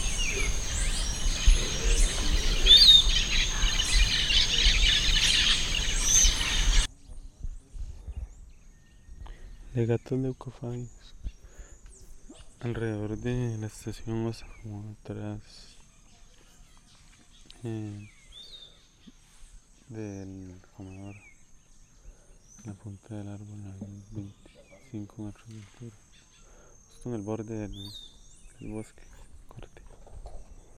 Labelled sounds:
Piratic Flycatcher (Legatus leucophaius)
- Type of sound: call